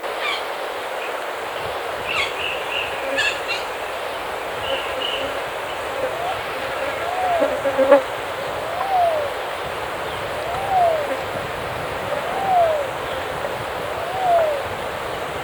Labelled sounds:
Blue-capped Fruit Dove (Ptilinopus monacha)
- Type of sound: song
- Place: Lake Tolire Besar, Ternate, Indonesia
- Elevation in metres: 30
- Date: 1997-07-27
- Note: Filtered out some wind noise